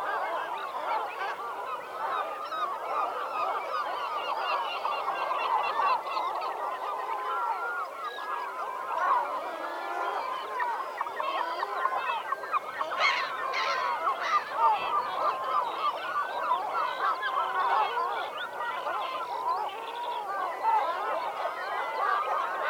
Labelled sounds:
Vega Gull (Larus vegae)
- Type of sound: call